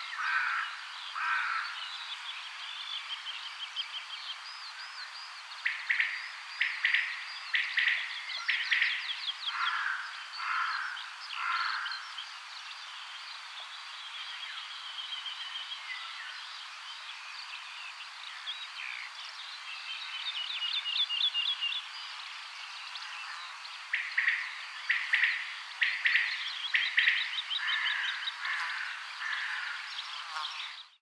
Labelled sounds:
Common Quail (Coturnix coturnix)
- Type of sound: song